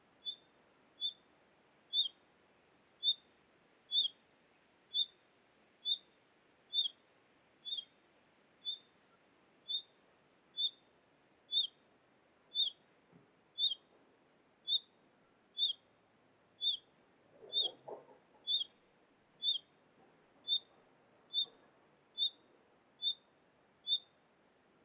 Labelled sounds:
Red-breasted Flycatcher (Ficedula parva)
- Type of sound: call
- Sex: male
- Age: adult
- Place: Hel, Powiat pucki, pomorskie, Poland
- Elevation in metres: 10
- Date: 2018-09-13 11:30